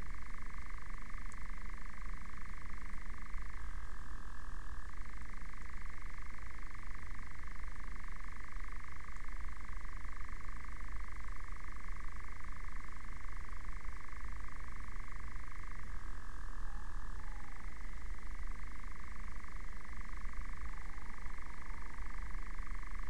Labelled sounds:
European Nightjar (Caprimulgus europaeus)
- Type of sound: song